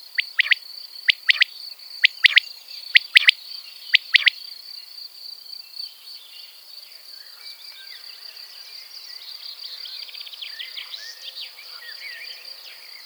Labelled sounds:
Common Quail (Coturnix coturnix)
- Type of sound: song